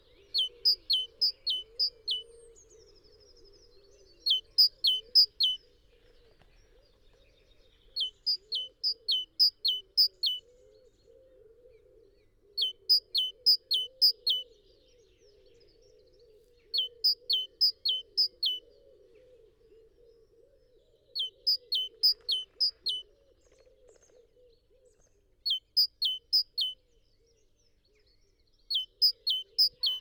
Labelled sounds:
Great Tit (Parus major)
- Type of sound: song
- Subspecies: newtoni
- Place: Ryedale District (near Helperthorpe), North Yorkshire, England, United Kingdom
- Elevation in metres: 80
- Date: 2018-03-24 04:55